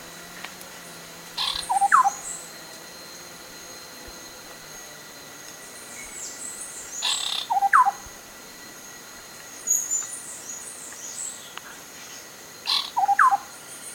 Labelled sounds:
Black-bellied Wren (Pheugopedius fasciatoventris)
- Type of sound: song